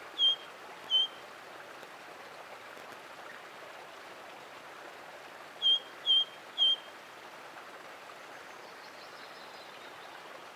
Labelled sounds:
Ring Ouzel (Turdus torquatus)
- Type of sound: song